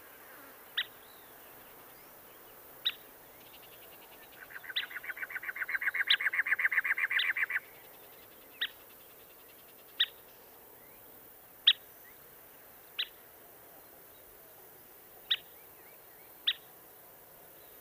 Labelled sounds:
Cactus Wren (Campylorhynchus brunneicapillus)
- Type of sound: song